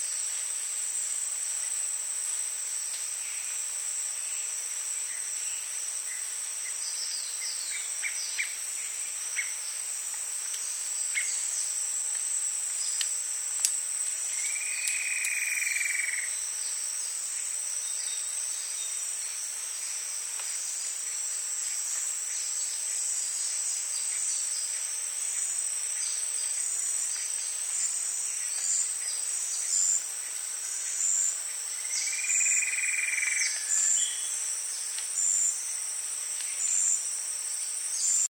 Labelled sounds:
Spot-backed Antwren (Herpsilochmus dorsimaculatus)